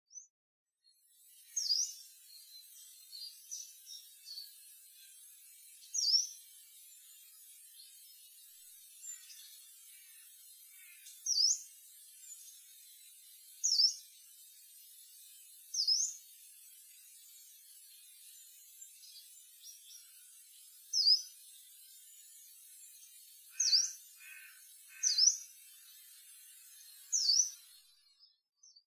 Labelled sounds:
Yellow-browed Warbler (Phylloscopus inornatus)
- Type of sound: call
- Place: Wichelen, East Flanders, Flanders, Belgium
- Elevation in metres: 0
- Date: 2014-10-02 16:30